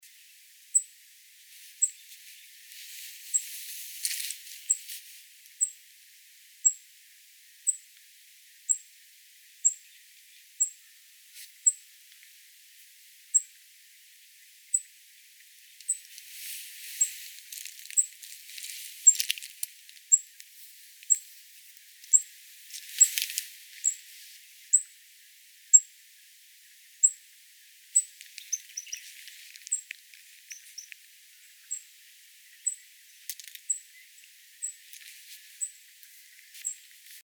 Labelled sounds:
Mangrove Sunbird (Anthreptes gabonicus)
- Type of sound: call
- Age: adult
- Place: Coagri, Quinhámel, Biombo, Guinea-Bissau
- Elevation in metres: 10
- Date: 2020-02-09 08:30
- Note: Editing: High-pass filter, some amplification. Recorder: iPhone 6s Microphone: Recorder internal